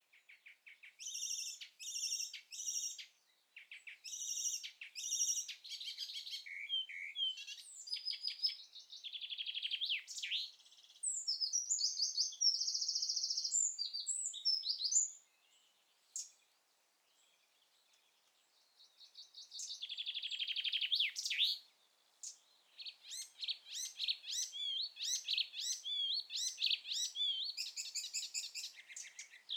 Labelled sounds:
Icterine Warbler (Hippolais icterina)
- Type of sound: song
- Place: Celles, Hainaut, Région wallonne, Belgium
- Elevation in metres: 20
- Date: 2016-06-01 10:00